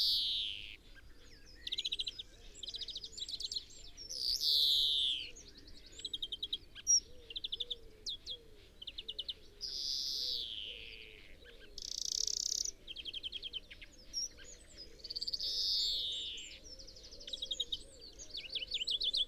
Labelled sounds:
European Greenfinch (Chloris chloris)